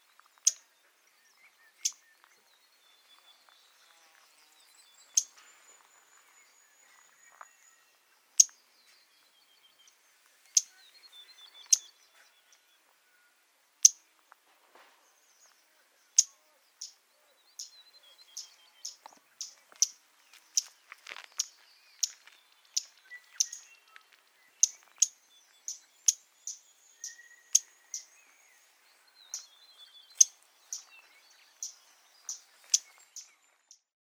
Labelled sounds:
New Zealand Fernbird (Poodytes punctatus)
- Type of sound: call